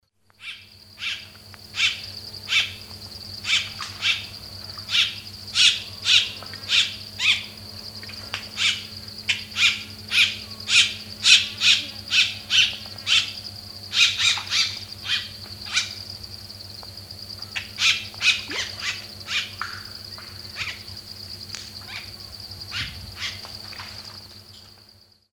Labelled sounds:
Great-tailed Grackle (Quiscalus mexicanus)
- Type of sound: begging call
- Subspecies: peruvianus
- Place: El Oro: Puerto Pitahaya, Ecuador
- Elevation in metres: 0
- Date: 2002-08-02